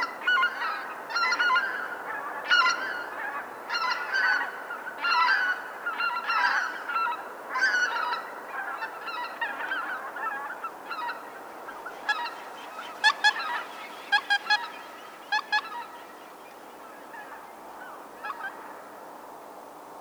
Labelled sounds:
Greater White-fronted Goose (Anser albifrons)